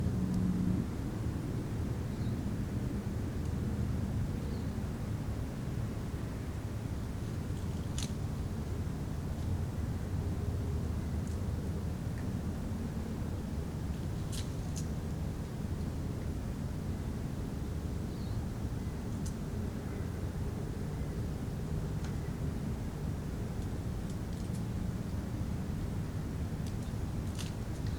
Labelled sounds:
Silvereye (Zosterops lateralis)
- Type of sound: nocturnal flight call
- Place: Carindale, Brisbane City, Queensland, Australia
- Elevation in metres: 30
- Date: 2022-04-14 03:00
- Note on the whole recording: Recording takes a while to get going, but becomes loud and clear later in the recording, suggesting the bird is flying. Recorded using a remote listening device in my backyard